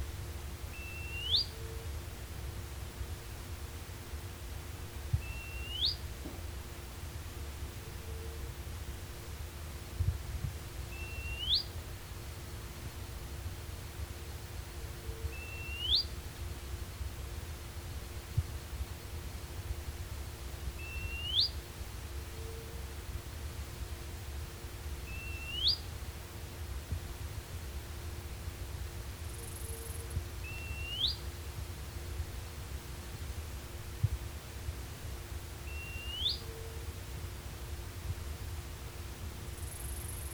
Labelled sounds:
Loja Tyrannulet (Zimmerius flavidifrons)
- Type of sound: call